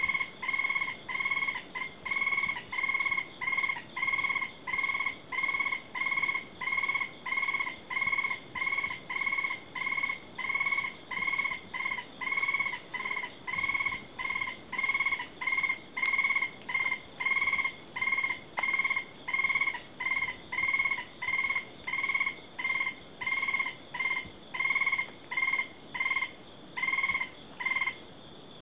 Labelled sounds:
Tatama Tapaculo (Scytalopus alvarezlopezi)
- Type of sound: song
- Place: Mistrato, Risaralda, Sendero el Sutu, Colombia
- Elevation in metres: 1640
- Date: 2014-01-25 06:30